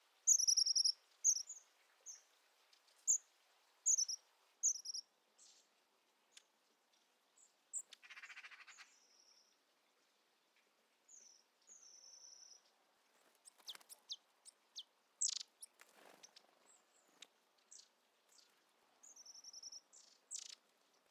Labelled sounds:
Long-tailed Tit (Aegithalos caudatus)
- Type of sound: alarm call, call, flight call
- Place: Underhill Farm, Peak National Park, Staffordshire, England, United Kingdom
- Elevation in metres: 340
- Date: 2018-01-12 12:00